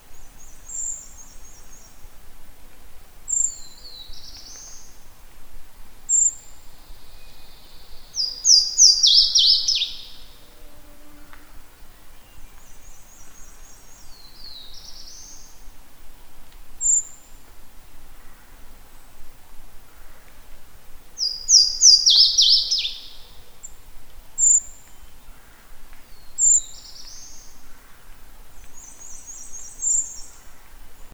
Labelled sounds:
Northern Waterthrush (Parkesia noveboracensis)
- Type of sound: song
- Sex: male
- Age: adult
- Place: Milford Town (near Brookline), Hillsborough County, New Hampshire Palmer Bartel Conservation Land, United States
- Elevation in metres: 110
- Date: 2019-05-05 09:30